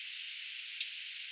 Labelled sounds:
Lesser Whitethroat (Curruca curruca)
- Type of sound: call
- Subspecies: blythi
- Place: Baikal Ringing Station, Tankhoy, Irkutsk, Russian Federation
- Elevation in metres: 440
- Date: 2018-05-19 12:18